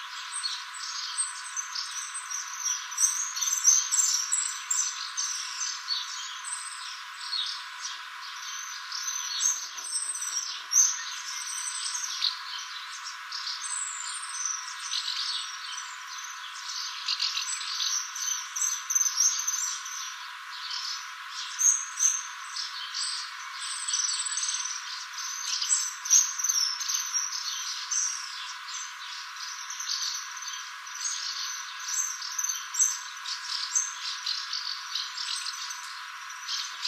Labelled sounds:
Little Swift (Apus affinis)
- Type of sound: flight call